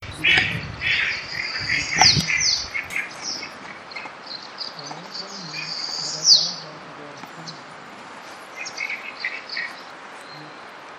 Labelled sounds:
Brazilian Merganser (Mergus octosetaceus)
- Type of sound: alarm call, flight call
- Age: adult
- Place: Alto Paraíso de Goiás, Alto Paraíso de Goiás, Goiás, Brazil
- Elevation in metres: 1200
- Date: 2021-06-24 7:05